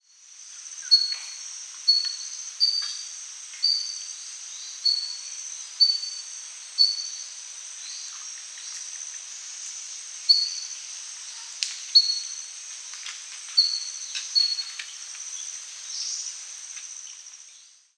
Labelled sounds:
Sakhalin Leaf Warbler (Phylloscopus borealoides)
- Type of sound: call
- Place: Kuala Selangor Nature Park (near Kuala Selangor), Selangor, Malaysia
- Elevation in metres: 10
- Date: 2019-12-23 13:00